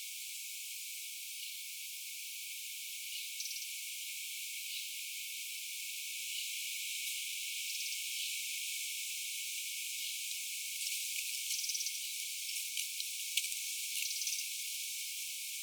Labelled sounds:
Red-breasted Flycatcher (Ficedula parva)
- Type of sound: call